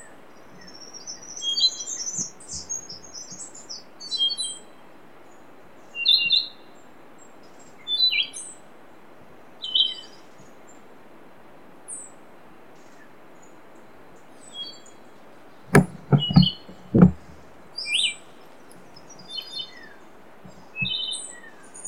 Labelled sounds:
Andean Solitaire (Myadestes ralloides)
- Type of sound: song